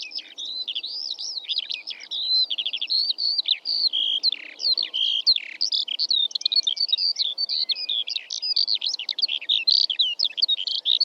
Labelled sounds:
Eurasian Skylark (Alauda arvensis)
- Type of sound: song